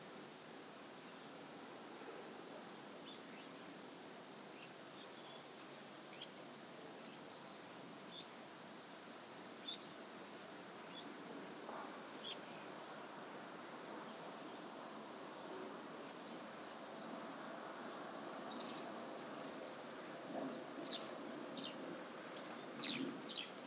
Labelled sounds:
European Rock Pipit (Anthus petrosus)
- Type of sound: call, flight call
- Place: Knott End-on-Sea, Fylde, Lancashire, England, United Kingdom
- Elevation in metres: 0
- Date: 2016-10-21